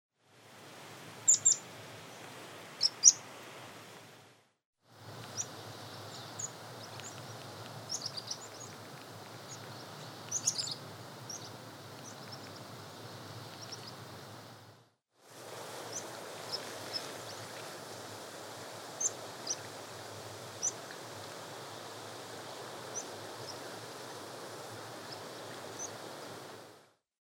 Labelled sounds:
Meadow Pipit (Anthus pratensis)
- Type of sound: call
- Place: Björn, Uppland, Sweden
- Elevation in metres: 0
- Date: 2011-09-18 07:50
- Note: Three fragments of different individuals flying around on the island